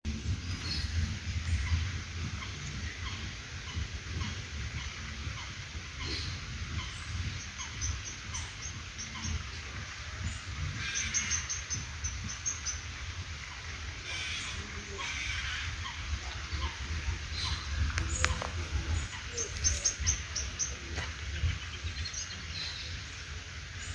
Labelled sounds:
Eurasian Coot (Fulica atra)
- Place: Amsterdam, Amsterdam, Noord-Holland, Netherlands
- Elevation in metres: 0
- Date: 2022-10-13 16:00